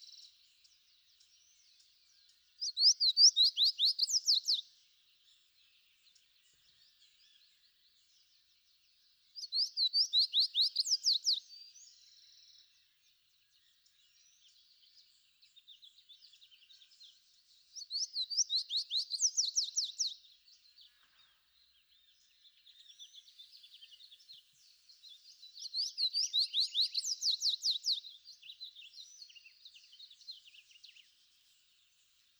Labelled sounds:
Cinnamon-rumped Seedeater (Sporophila torqueola)
- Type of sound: song